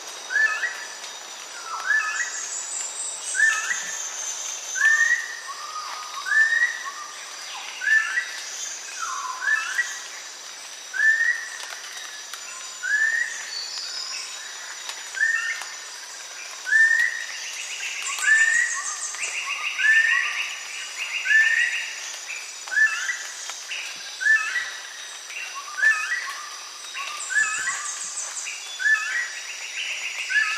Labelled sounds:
Rufous-collared Kingfisher (Actenoides concretus)
- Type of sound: song